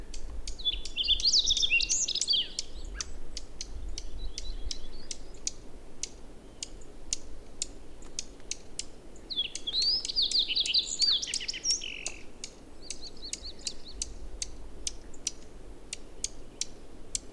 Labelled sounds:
Thick-billed Fox Sparrow (Passerella megarhyncha)
- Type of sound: song
- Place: Haskell Peak Road, Tahoe National Forest (near Calpine), Sierra, California, United States
- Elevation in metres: 2100
- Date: 2012-06-22 07:25
- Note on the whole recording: Same session as XC172408. Bird perched on a lopped-off snag 10m up. Habitat is montane Jeffrey pine forest interspersed with meadows and clearcuts